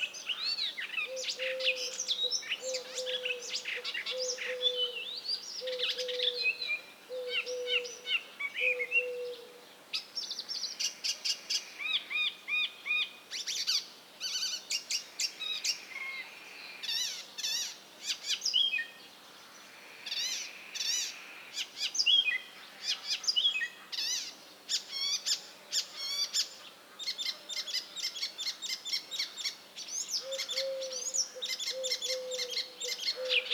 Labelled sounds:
Icterine Warbler (Hippolais icterina)
- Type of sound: song